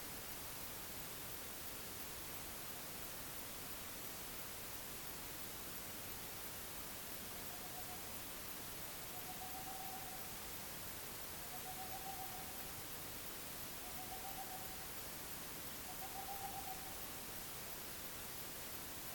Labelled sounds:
Boreal Owl (Aegolius funereus)